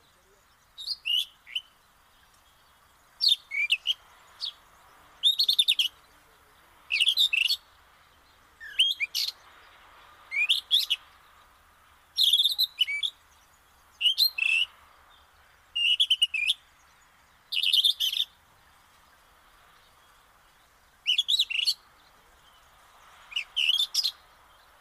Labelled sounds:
Rufous-tailed Scrub Robin (Cercotrichas galactotes)
- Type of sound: song